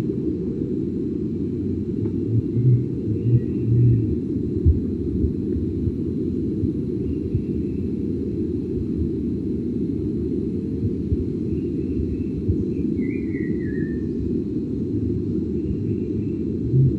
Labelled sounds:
Blue-billed Curassow (Crax alberti)
- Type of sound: booming